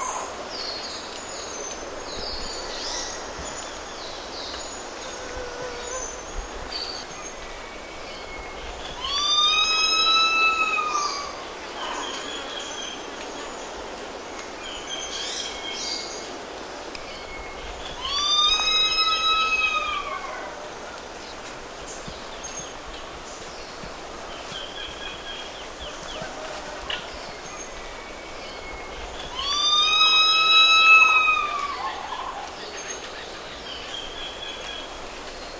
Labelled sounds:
Philippine Megapode (Megapodius cumingii)